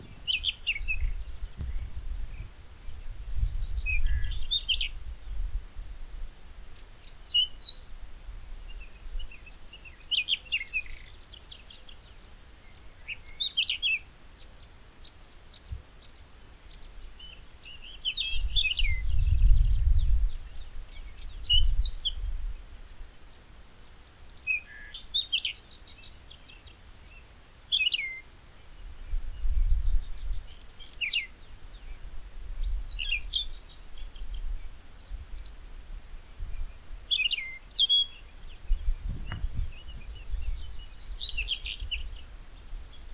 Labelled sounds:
Whinchat (Saxicola rubetra)
- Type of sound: song
- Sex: male
- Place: Trento, Trentino, Trentino-Alto Adige, Italy
- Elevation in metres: 1600
- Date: 2021-06-14 06:00